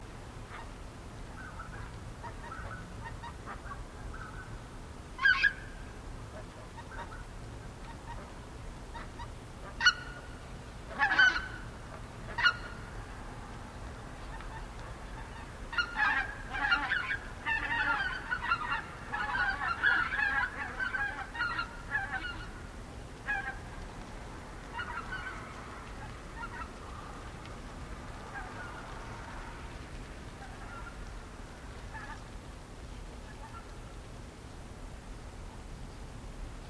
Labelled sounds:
Greater White-fronted Goose (Anser albifrons)
- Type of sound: flight call
- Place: Driel, Overbetuwe, Gelderland, Netherlands
- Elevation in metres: 10
- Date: 2016-11-28 00:15
- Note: automatically recorded at night